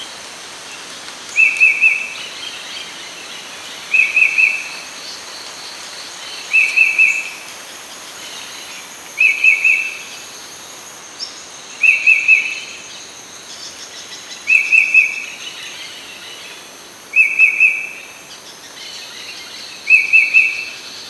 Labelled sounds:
Green Shrike-Vireo (Vireolanius pulchellus)
- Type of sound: song
- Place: Pipeline road, Panama
- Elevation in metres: 60
- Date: 2018-03-24 13:40